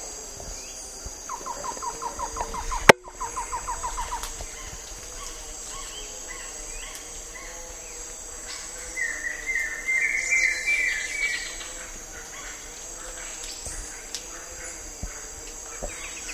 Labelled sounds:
Cocha Antshrike (Thamnophilus praecox)
- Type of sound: song